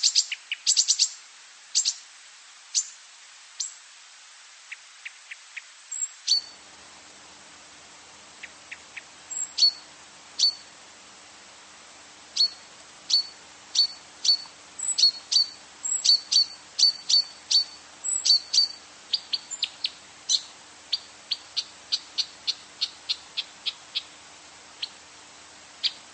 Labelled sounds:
Marsh Warbler (Acrocephalus palustris)
- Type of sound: song